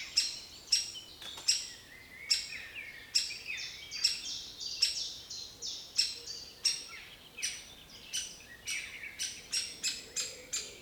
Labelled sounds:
Great Spotted Woodpecker (Dendrocopos major)